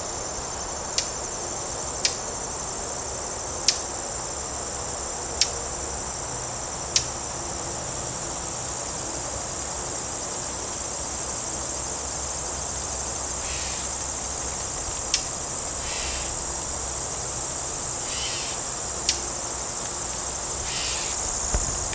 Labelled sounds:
Brown Thrasher (Toxostoma rufum)
- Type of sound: call